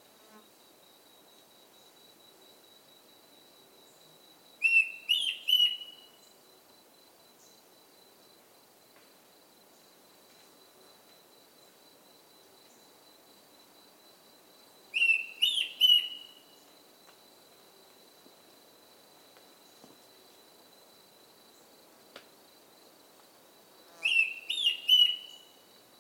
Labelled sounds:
Cundinamarca Antpitta (Grallaria kaestneri)
- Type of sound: song